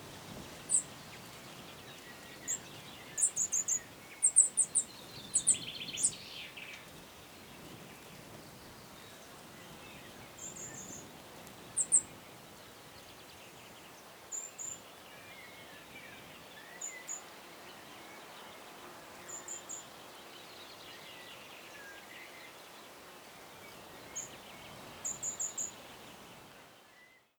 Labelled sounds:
Goldcrest (Regulus regulus)